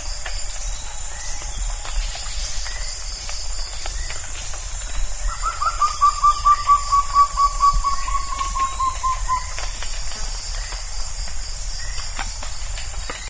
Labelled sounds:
Diard's Trogon (Harpactes diardii)
- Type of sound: song